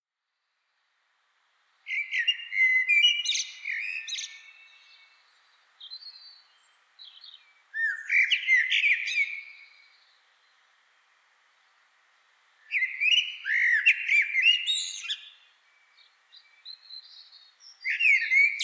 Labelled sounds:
Common Blackbird (Turdus merula)
- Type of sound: dawn song
- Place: Essen-Werden, Ruhrgebiet, Nordrhein-Westfalen, Germany
- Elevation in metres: 50
- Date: 2018-04-01 05:35